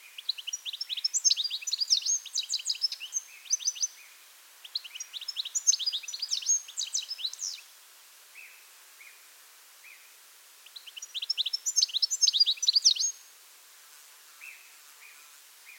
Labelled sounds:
European Goldfinch (Carduelis carduelis)
- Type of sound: song